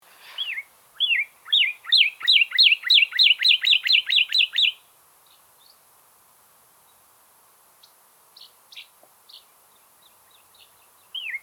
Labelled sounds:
Northern Cardinal (Cardinalis cardinalis)
- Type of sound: song
- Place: Waterman Creek, Yavapai County, Arizona, United States
- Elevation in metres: 1000
- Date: 2022-04-18 11:00